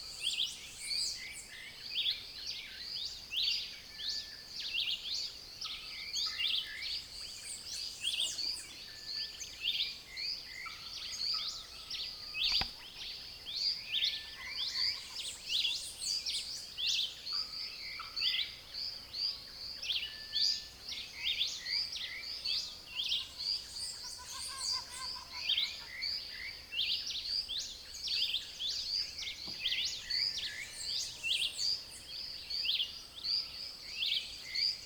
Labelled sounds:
Grey Pileated Finch (Coryphospingus pileatus)
- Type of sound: song